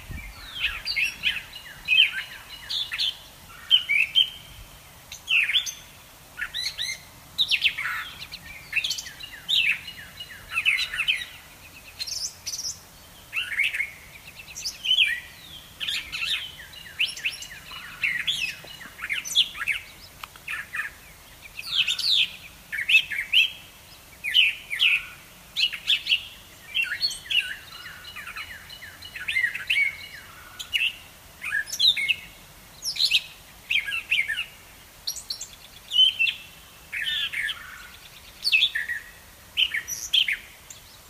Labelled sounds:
Brown Thrasher (Toxostoma rufum)
- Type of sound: song